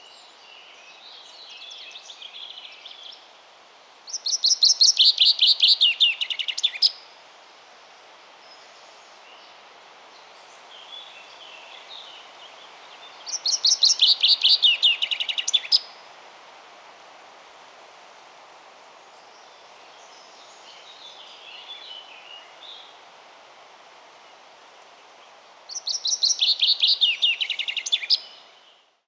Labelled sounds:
Common Chaffinch (Fringilla coelebs)
- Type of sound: song